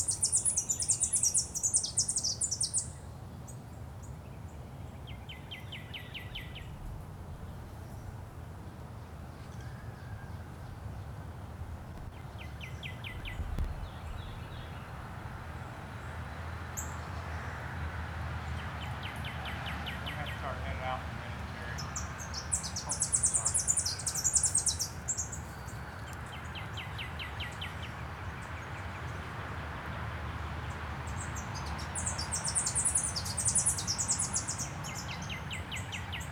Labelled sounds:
Tennessee Warbler (Leiothlypis peregrina)
- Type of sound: flight call, song
- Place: Red River National Wildlife Refuge- Headquarters Unit, Bossier Parish, Louisiana, United States
- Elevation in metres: 50
- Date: 2015-04-25 12:31